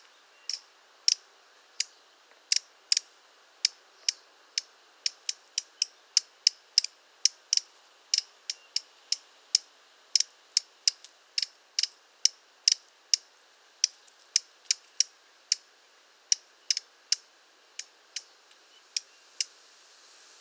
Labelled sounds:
Brown-flanked Bush Warbler (Horornis fortipes)
- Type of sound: call
- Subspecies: davidianus
- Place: Pak Sha O, Sai Kung District, New Territories, Hong Kong, China
- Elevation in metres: 70
- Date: 2019-12-15 08:00
- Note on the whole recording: Rank grass at edge of evergreen broadleaf secondary forest. 12dB HP 1kHz